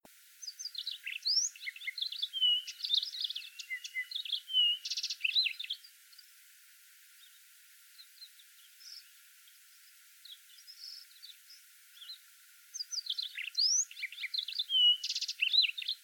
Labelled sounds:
White-throated Canary (Crithagra albogularis)
- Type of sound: call, song
- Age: adult
- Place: Emthanjeni Local Municipality, Bo-Karoo, Northern Cape, South Africa
- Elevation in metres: 1400
- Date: 2020-10-17 07:00